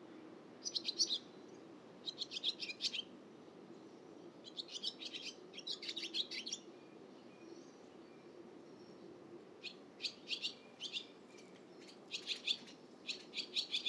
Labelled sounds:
Barn Swallow (Hirundo rustica)
- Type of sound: song